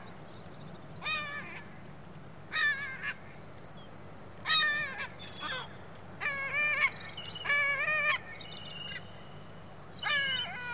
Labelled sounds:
Lesser Black-backed Gull (Larus fuscus)
- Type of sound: flight call